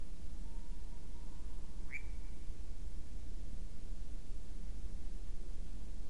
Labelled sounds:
European Nightjar (Caprimulgus europaeus)
- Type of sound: flight call
- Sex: male
- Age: adult
- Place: Bishops Wood, near Chipnall, Shropshire/Staffordshire, England, United Kingdom
- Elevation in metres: 140
- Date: 2020-06-04 03:00